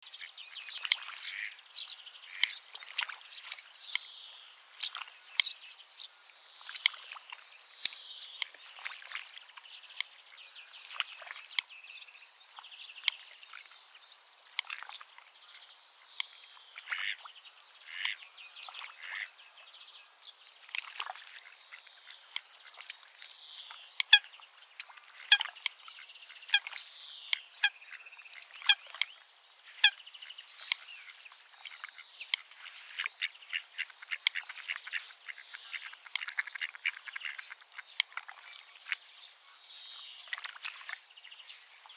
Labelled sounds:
Eurasian Coot (Fulica atra)
- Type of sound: call
- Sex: female, male
- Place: Fraueninsel, Chiemsee, Rosenheim, Oberbayern, Bayern, Germany
- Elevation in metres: 500
- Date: 2018-04-07 08:31
- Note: near the shore